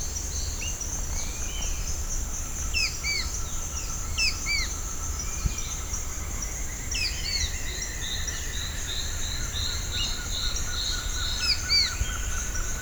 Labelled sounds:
White-flanked Antwren (Myrmotherula axillaris)
- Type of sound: song